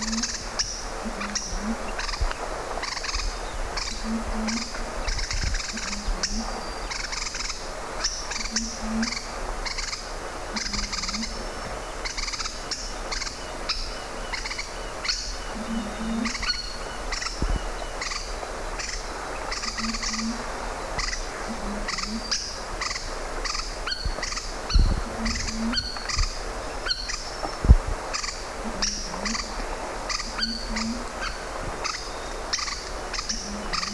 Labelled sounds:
Brown-capped Fantail (Rhipidura diluta)
- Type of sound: call